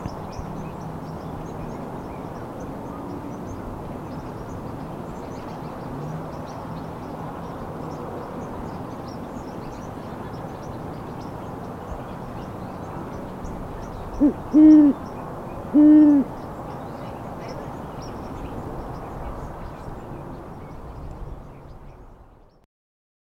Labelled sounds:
Great Horned Owl (Bubo virginianus)
- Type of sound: song